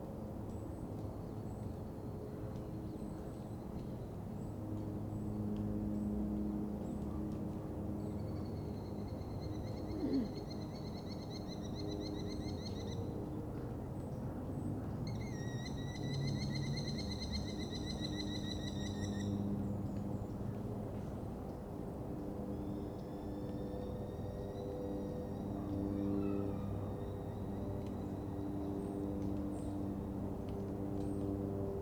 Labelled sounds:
Merlin (Falco columbarius)
- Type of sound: call
- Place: Eureka, Humboldt County, California, United States
- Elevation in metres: 10
- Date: 2015-10-22 08:23